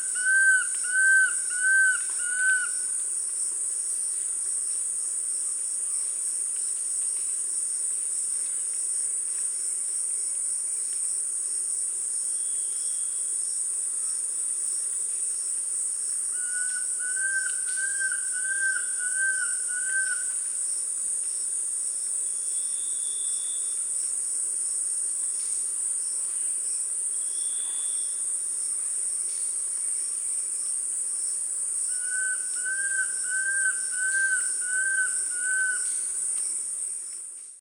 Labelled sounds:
Fasciated Antshrike (Cymbilaimus lineatus)
- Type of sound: Song